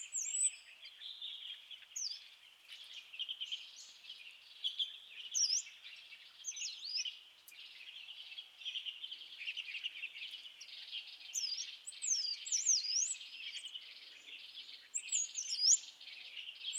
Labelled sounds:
Yellow-browed Warbler (Phylloscopus inornatus)